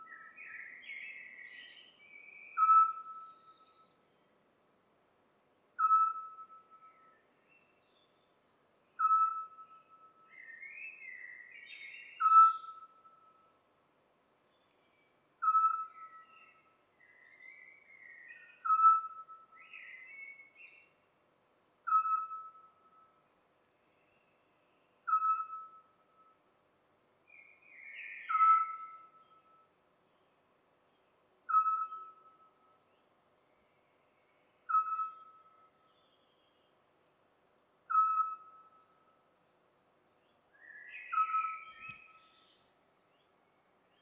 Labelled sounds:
Eurasian Scops Owl (Otus scops)
- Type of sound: song
- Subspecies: scops
- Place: Uelzen, Niedersachsen, Germany
- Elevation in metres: 40
- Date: 2019-06-04 03:30